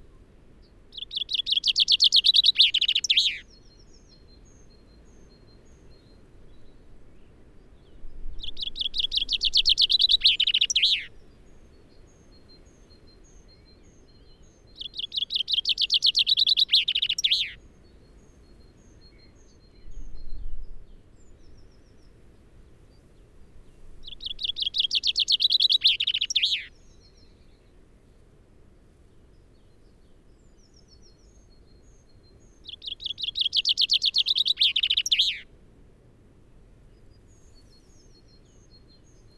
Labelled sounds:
Common Chaffinch (Fringilla coelebs)